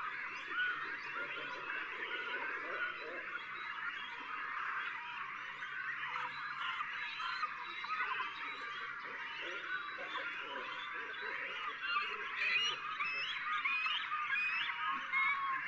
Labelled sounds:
Great Cormorant (Phalacrocorax carbo)